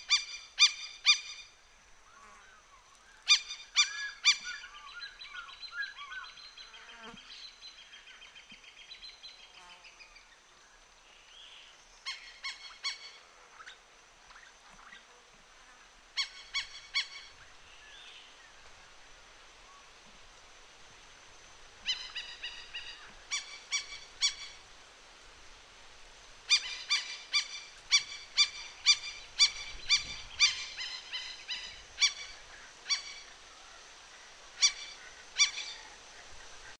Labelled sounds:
African Wattled Lapwing (Vanellus senegallus)
- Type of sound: call